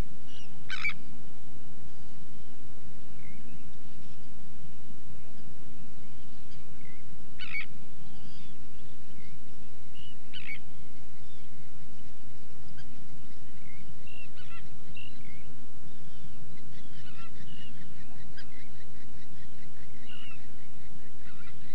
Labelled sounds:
Sandwich Tern (Thalasseus sandvicensis)
- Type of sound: flight call